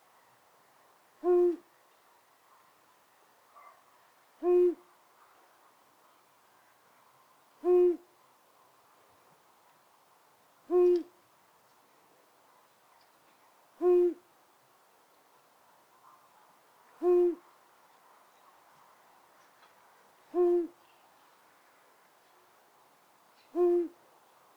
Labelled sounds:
Long-eared Owl (Asio otus)
- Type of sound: call